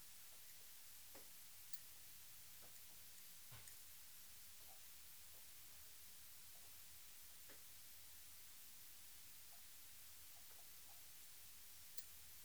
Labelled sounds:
Werner's Bright Bush-cricket (Poecilimon werneri)
- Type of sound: calling song